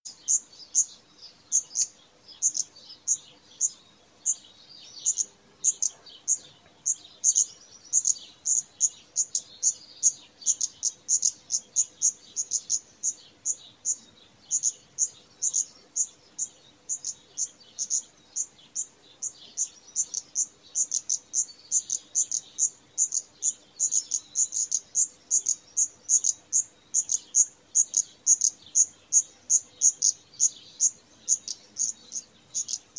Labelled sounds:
Black Redstart (Phoenicurus ochruros)
- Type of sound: begging call
- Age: juvenile
- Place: Kupina, Općina Oprisavci, Brodsko-posavska županija, Croatia
- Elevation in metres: 80
- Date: 2021-06-22 17:00
- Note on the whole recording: Male feeding young at 0:44